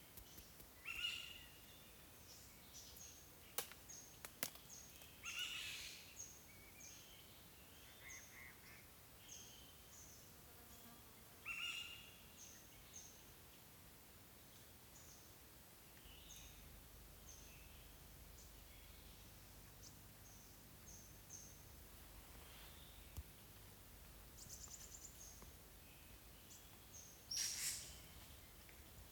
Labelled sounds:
Maroon Oriole (Oriolus traillii)
- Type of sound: aberrant, call
- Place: Mangba, Puer, Yunnan, China
- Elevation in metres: 950
- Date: 2024-01-08 09:30